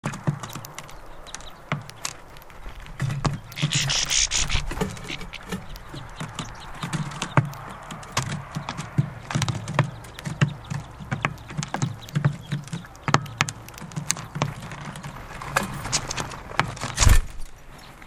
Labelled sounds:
European Goldfinch (Carduelis carduelis)
- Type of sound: call, flight call, song
- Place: refugio de la serpiente, estepa, Sevilla, Andalucía, Spain
- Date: 2015-01-10